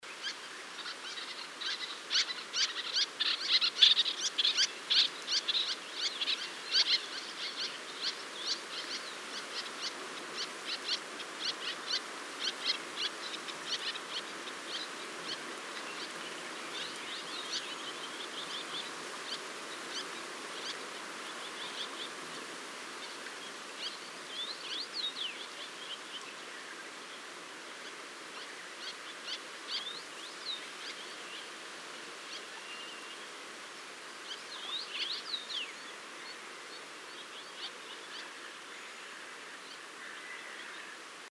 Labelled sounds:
Little Tern (Sternula albifrons)
- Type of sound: song
- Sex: female, male
- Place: Józefów, Otwock County, Masovian Voivodeship, Poland
- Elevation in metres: 80
- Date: 2013-05-17 10:45
- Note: Male with fish over the water to the female